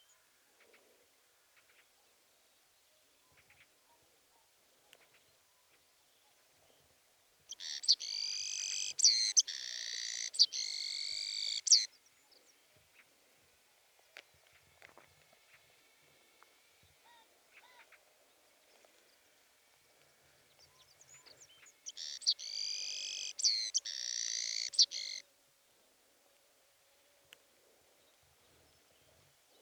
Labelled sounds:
Pechora Pipit (Anthus gustavi)
- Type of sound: song